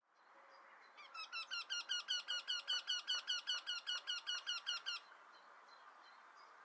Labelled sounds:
Eurasian Wryneck (Jynx torquilla)
- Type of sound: song
- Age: adult
- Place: Kudowa-Zdrój, Powiat kłodzki, Dolnośląskie, Poland
- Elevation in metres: 360
- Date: 2023-05-10 8:40
- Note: meadow with shrubs